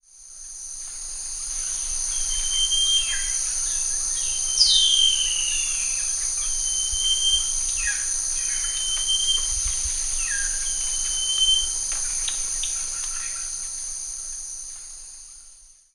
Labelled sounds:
Black-headed Tailorbird (Orthotomus nigriceps)
- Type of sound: song
- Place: PICOP, Philippines
- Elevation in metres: 150